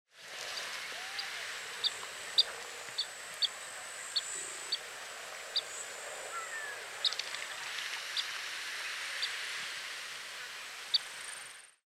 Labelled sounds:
Little Stint (Calidris minuta)
- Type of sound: call
- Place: Rundu area, Namibia
- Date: 2016-11-16 17:00